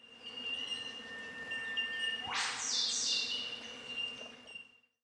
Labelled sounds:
Eastern Whipbird (Psophodes olivaceus)
- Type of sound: duet, song
- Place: Watagan National Park (near Laguna), New South Wales, Australia
- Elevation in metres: 380
- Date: 2013-07-10 09:00